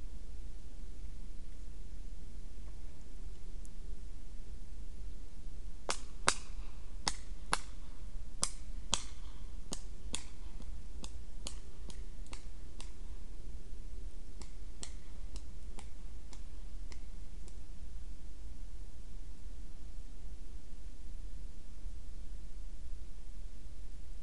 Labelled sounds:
European Nightjar (Caprimulgus europaeus)